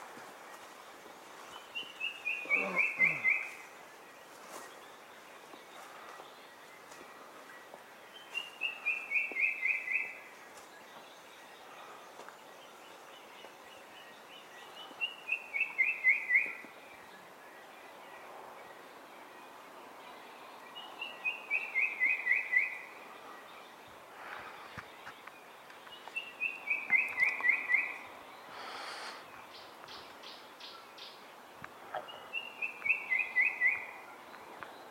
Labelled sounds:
Olive Bushshrike (Chlorophoneus olivaceus)
- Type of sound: song
- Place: Ebeneser dam area, Haernertsburg, Limpopo, South Africa
- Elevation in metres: 1300
- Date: 2017-10-18 14:30